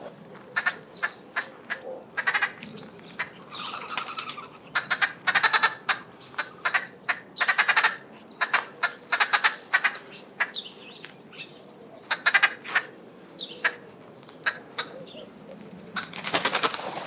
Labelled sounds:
Green Wood Hoopoe (Phoeniculus purpureus)
- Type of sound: alarm call
- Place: Klerksdorp, Southern DC, North West, South Africa
- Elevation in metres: 1300
- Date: 2018-08-08 18:00
- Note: Some noise cut out at start. Background noise reduced